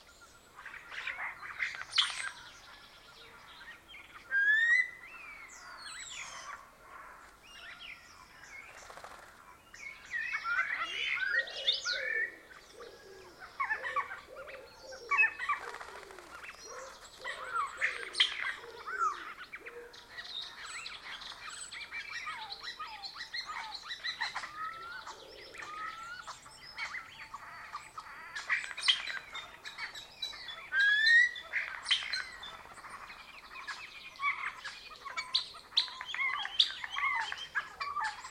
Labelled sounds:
Common Starling (Sturnus vulgaris)
- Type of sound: song